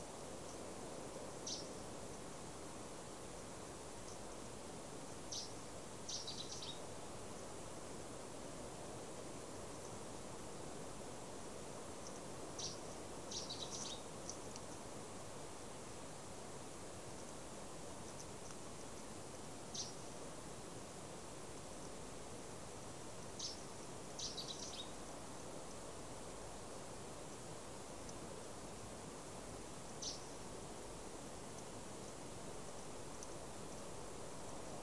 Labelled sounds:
Cetti's Warbler (Cettia cetti)
- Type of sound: song